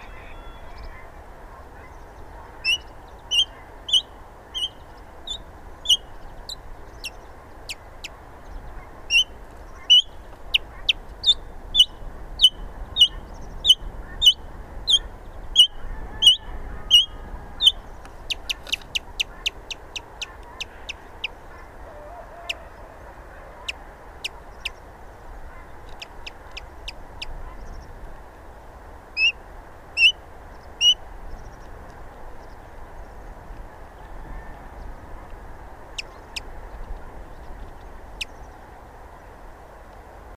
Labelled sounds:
Black-winged Kite (Elanus caeruleus)